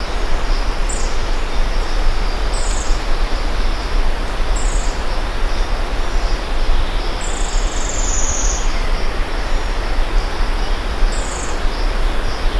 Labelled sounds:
Nuthatch Vanga (Hypositta corallirostris)
- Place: Antsirabe, Sambava, Antsiranana Province, Madagascar
- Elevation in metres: 480
- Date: 2020-10-20 10:20